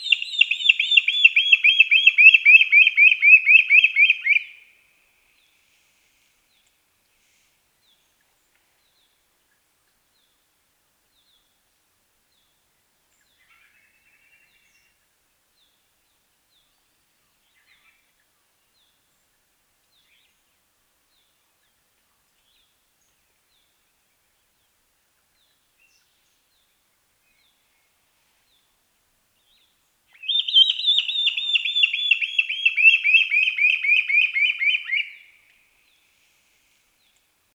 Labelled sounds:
Strong-billed Woodcreeper (Xiphocolaptes promeropirhynchus)
- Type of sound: song